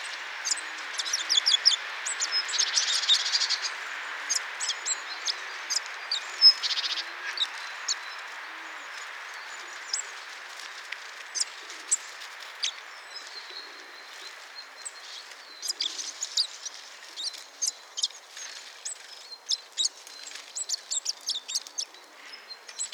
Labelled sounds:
Eurasian Blue Tit (Cyanistes caeruleus)